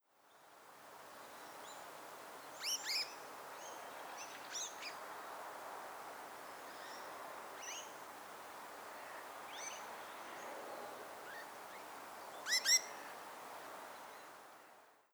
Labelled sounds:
Fieldfare (Turdus pilaris)
- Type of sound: flight call
- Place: Tartu, Tartu City, Tartu maakond, Estonia
- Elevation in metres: 70
- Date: 2020-08-07 06:00